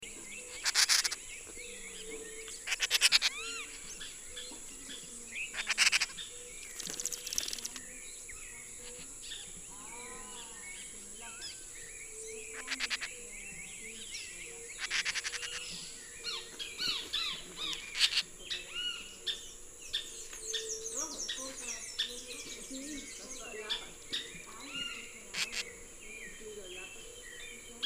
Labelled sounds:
Black-crowned Tityra (Tityra inquisitor)
- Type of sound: call
- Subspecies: fraserii
- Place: Las Esquinas Rainforest Lodge, Puntarenas, Costa Rica
- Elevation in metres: 100
- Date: 2011-02-07 10:05
- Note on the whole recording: natural vocalization; calls from a pair of birds investigating cavities